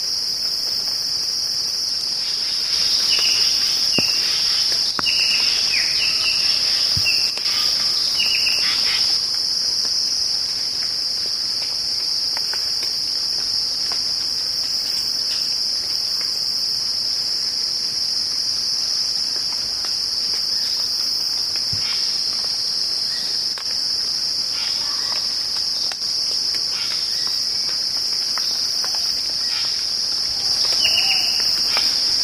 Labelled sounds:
Vinous-breasted Sparrowhawk (Accipiter rhodogaster)